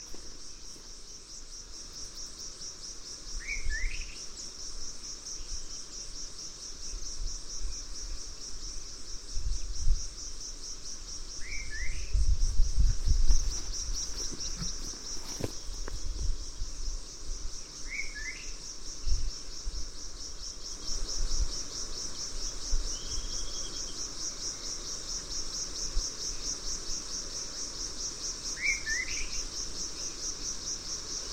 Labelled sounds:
Streak-breasted Scimitar Babbler (Pomatorhinus ruficollis)
- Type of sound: call
- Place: Murlen National Park (near Murlen), Champhai, Mizoram, India
- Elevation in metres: 1400
- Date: 2014-11-03 10:00
- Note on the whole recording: Bird in forest undergrowth, recording not modified except changed to mp3 from wav format